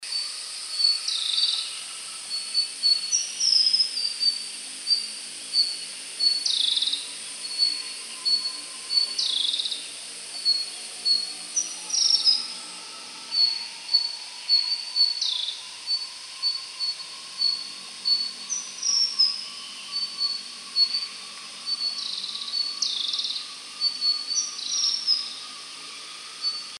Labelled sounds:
Little Pied Flycatcher (Ficedula westermanni)
- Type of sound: song
- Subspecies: hasselti
- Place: Mt Ijen access road, Kabupaten Banyuwangi, Jawa Timur, Indonesia
- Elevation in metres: 1700
- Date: 2019-02-20 10:54